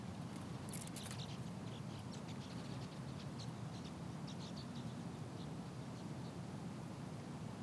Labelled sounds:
Bronze Mannikin (Spermestes cucullata)
- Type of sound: call, flight call
- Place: Mile Square Park, United States
- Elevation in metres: 100
- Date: 2014-09-12 13:25
- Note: These birds sat silently for a 10-15 minutes. I had to throw things at them to get the to make noises. This recording documents the noises that the flock of 8 made as they flew off in response to me throwing a stick in their direction